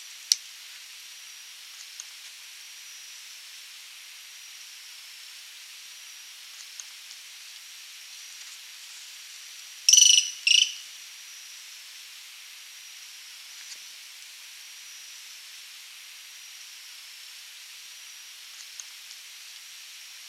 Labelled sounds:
Drab-breasted Bamboo Tyrant (Hemitriccus diops)
- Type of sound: song